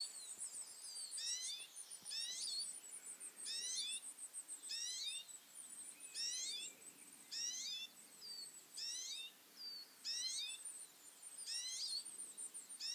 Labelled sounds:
Lesser Redpoll (Acanthis cabaret)
- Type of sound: call
- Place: Highland Council, Scotland, United Kingdom
- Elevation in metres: 200
- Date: 2022-04-25 07:30